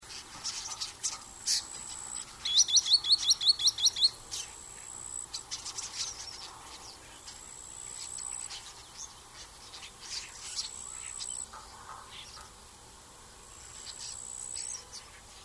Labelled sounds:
Green Sandpiper (Tringa ochropus)
- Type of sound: call
- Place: Saint-Cyr, Vienne, Poitou-Charentes, France
- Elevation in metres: 60
- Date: 2015-07-06 19:30
- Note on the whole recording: Edge of a lake